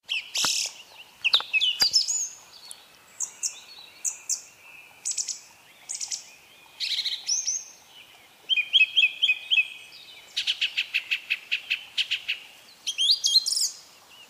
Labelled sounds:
Song Thrush (Turdus philomelos)
- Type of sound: song
- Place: Heidenheim (near Sontheim), Stuttgart, Baden-Wurttemberg, Germany
- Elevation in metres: 440
- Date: 2013-11-05 19:30
- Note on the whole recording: Mixed forest